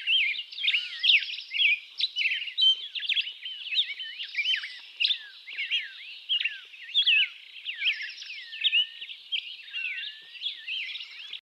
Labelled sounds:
Black-headed Grosbeak (Pheucticus melanocephalus)
- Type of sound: dawn song